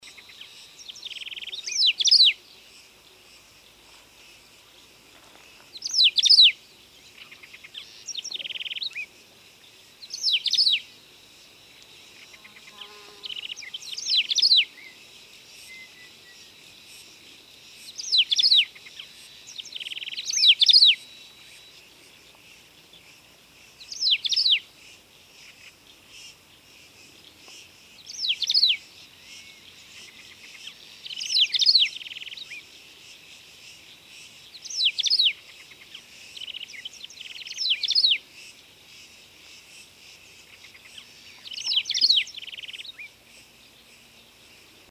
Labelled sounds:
Black-throated Saltator (Saltatricula atricollis)
- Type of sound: song
- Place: Chapada dos Guimarães. Road to Água Fria., Brazil
- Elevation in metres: 380
- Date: 2000-08-31 07:49